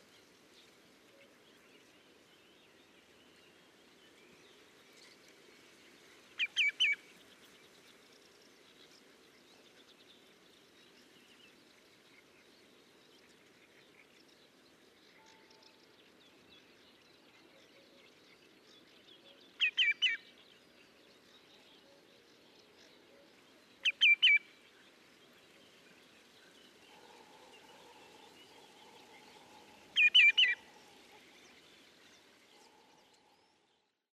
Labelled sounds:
Common Greenshank (Tringa nebularia)
- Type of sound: call